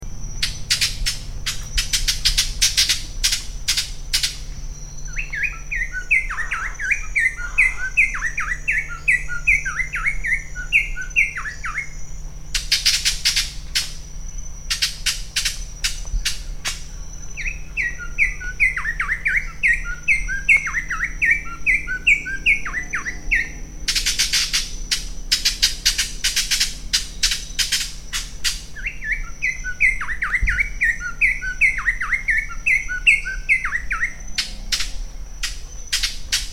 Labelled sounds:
Red-throated Ant Tanager (Habia fuscicauda)
- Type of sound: song
- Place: los tuxtlas Veracruz, Mexico
- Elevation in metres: 40
- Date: 2012-11-17 18:00